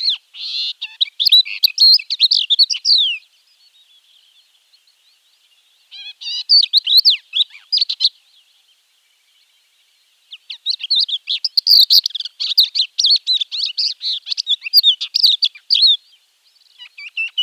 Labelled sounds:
Thekla's Lark (Galerida theklae)